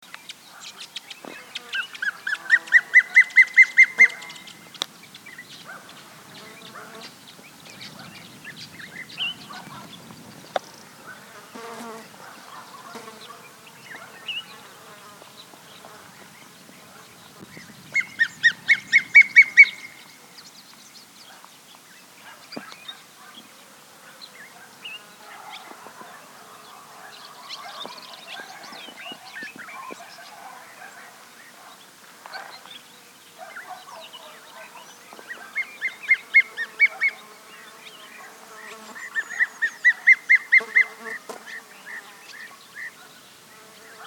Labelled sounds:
Pale Chanting Goshawk (Melierax canorus)
- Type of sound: call
- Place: Benfontijn Gamereserve, Lejweleputswa, Free State, South Africa
- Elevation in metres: 1200
- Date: 2013-01-19 18:00